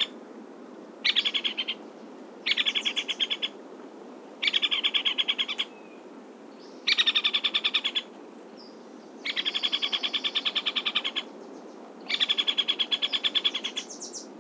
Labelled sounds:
Hairy Woodpecker (Leuconotopicus villosus)
- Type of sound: call